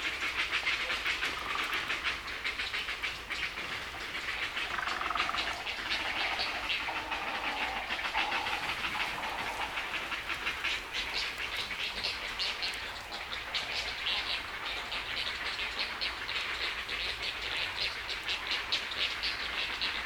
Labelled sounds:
Grey Heron (Ardea cinerea)